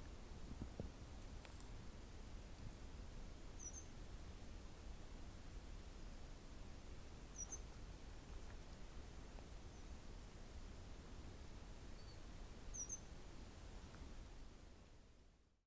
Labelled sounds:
Black-throated Accentor (Prunella atrogularis)
- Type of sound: call